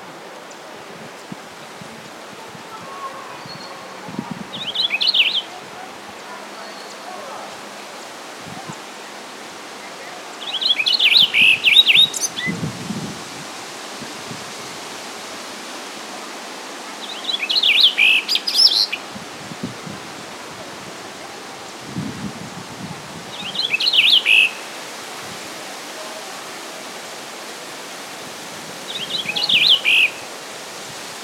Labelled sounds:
Purple Finch (Haemorhous purpureus)
- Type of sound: song